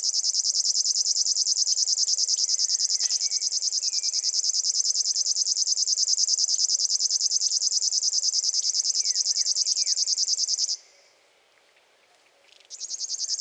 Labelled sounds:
River Warbler (Locustella fluviatilis)